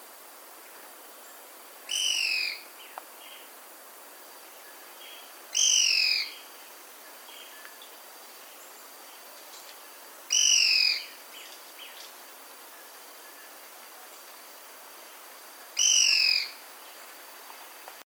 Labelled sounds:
Yungas Tody-Tyrant (Hemitriccus spodiops)
- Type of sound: song